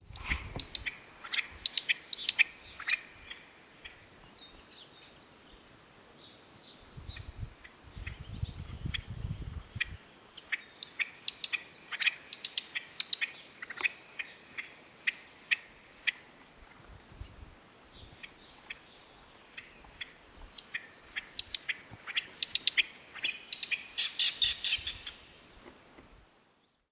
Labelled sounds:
Rock Partridge (Alectoris graeca)
- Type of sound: song
- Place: Opština Bar, Montenegro
- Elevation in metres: 440
- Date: 2018-05-04 07:00